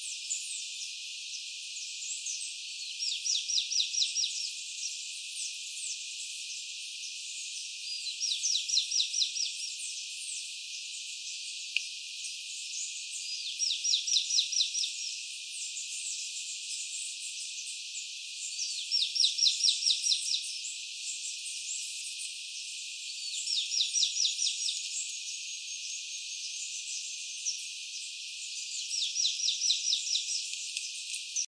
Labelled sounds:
Russet Antshrike (Thamnistes anabatinus)
- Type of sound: song